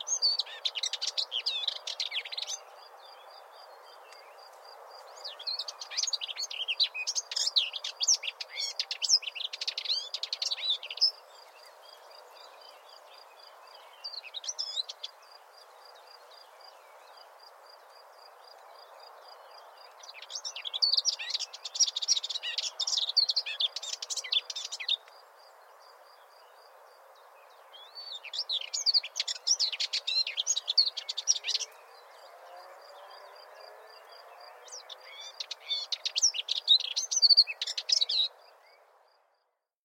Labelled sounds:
Subalpine Warbler (Sylvia cantillans)
- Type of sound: song